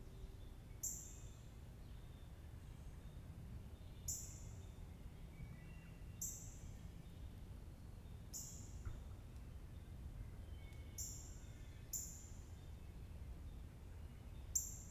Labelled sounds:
Northern Cardinal (Cardinalis cardinalis)
- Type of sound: call